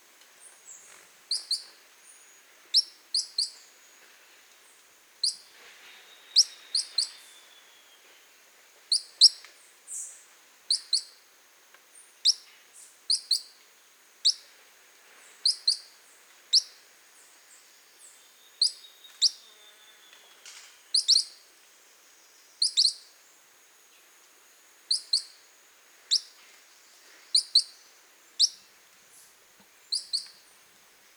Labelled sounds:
Short-tailed Pygmy Tyrant (Myiornis ecaudatus)
- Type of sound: call